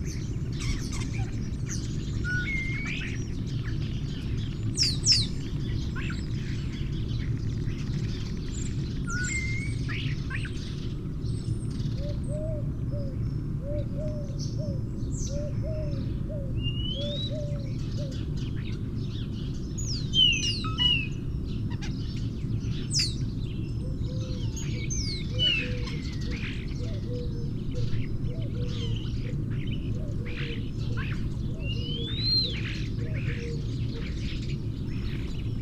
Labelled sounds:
Common Starling (Sturnus vulgaris)